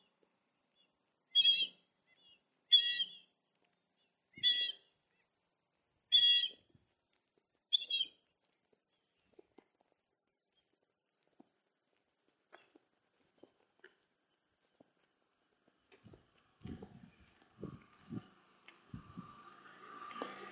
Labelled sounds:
Indian Grey Hornbill (Ocyceros birostris)
- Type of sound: call, song
- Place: BTPS-DEEPNAGAR-500 MW TURBINE/400KV YARD ROAD, India
- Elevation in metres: 209
- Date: 2016-09-06